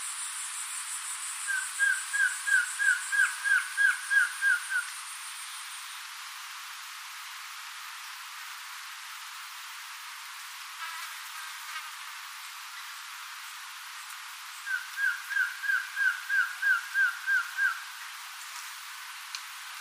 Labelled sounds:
White-bearded Antshrike (Biatas nigropectus)
- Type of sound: song
- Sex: male
- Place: Itatiaia National Park - Três Picos trail, Brazil
- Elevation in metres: 1300
- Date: 2015-10-08 13:05